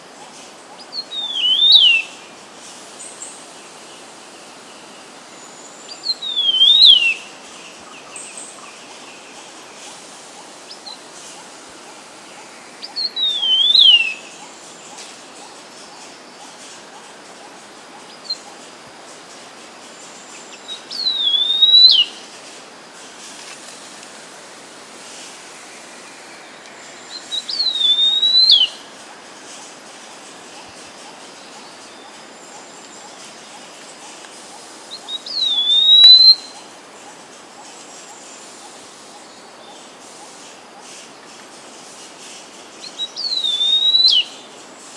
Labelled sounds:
Sunda Bush Warbler (Horornis vulcanius)
- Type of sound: song
- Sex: male
- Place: Mount Kinabalu power station, Sabah, Borneo, Malaysia
- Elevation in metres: 1900
- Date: 2022-08-09 7:45